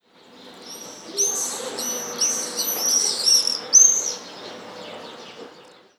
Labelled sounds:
Pallid Swift (Apus pallidus)
- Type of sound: call
- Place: Cordes-sur-Ciel, Tarn, Occitanie, France
- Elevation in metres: 280
- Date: 2018-05-22 07:30